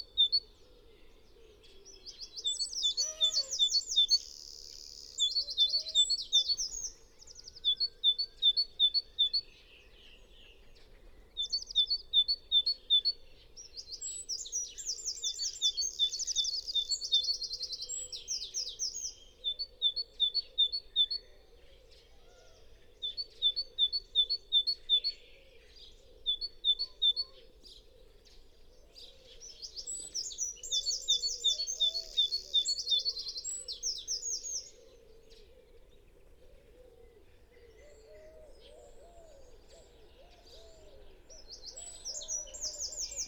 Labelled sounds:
Great Tit (Parus major)
- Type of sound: song